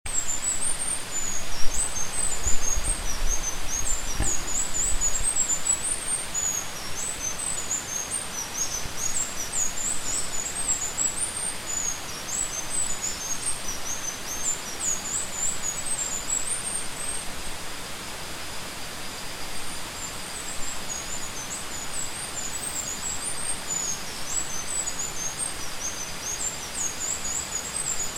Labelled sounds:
Olive Finch (Arremon castaneiceps)
- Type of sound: call, song
- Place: Pueblo Rico, Risaralda, Colombia
- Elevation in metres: 2000
- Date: 2017-01-27 10:30